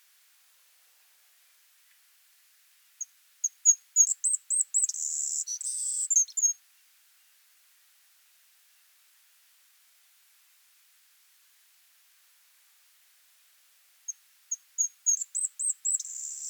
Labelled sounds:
Savannah Sparrow (Passerculus sandwichensis)
- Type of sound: song
- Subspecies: atratus
- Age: adult
- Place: Topolobampo, Ahome, Sinaloa, Mexico
- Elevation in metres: 40
- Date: 2020-03-04 08:00
- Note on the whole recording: PARÁBOLA MA1Len 13 en Tascam DR-40x